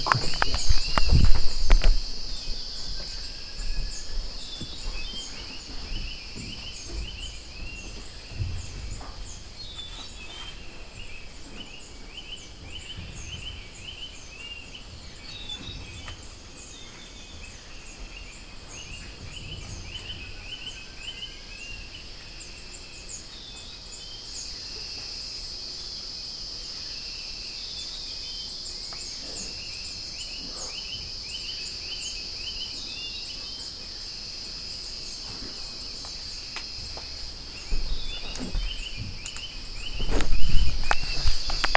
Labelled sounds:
Bright-rumped Attila (Attila spadiceus)
- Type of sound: masl approx song
- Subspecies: citreopyga
- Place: El Copal Reserve, Costa Rica
- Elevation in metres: 1000
- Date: 2020-03-12 06:30